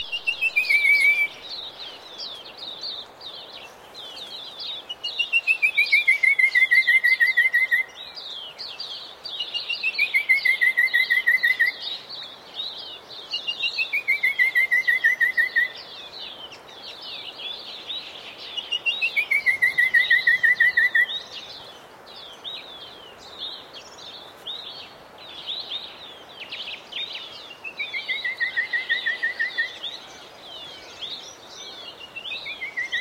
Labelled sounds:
Olive Bushshrike (Chlorophoneus olivaceus)
- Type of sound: song
- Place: Greater Plettenberg Bay (near Plettenberg Bay), South Cape DC, Western Cape, South Africa
- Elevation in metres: 10
- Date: 2016-10-19 09:00
- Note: No modifications to recording Bird calling continuously in riverine bush. Moving about in a small area